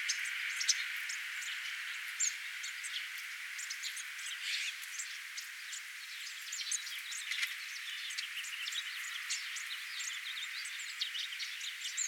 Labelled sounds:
American Bushtit (Psaltriparus minimus)
- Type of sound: call